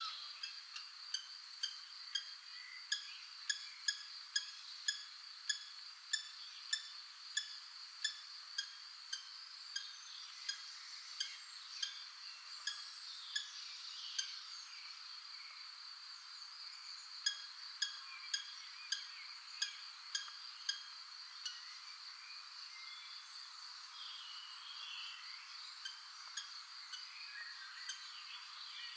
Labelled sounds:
Common Kestrel (Falco tinnunculus)
- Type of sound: call
- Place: Paslières, Puy-de-Dôme, Auvergne-Rhône-Alpes, France
- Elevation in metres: 400
- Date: 2019-04-22 19:00
- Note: One bird calling to their mate from the top of a tree, not far from the nest. Distance: <20m Equipment: Tascam DR05 + Sennheiser ME66 + Rycote Windjammer